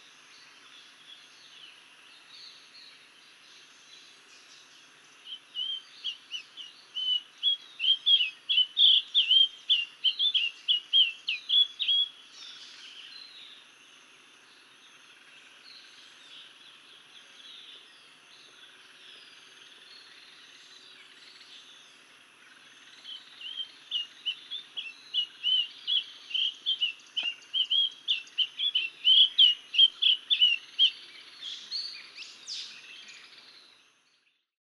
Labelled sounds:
Nilgiri Flycatcher (Eumyias albicaudatus)
- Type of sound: song